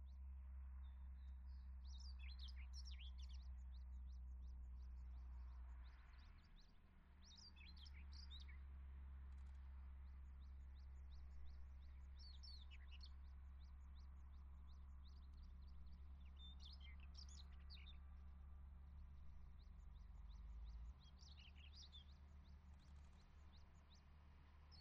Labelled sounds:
Siberian Rubythroat (Calliope calliope)
- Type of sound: song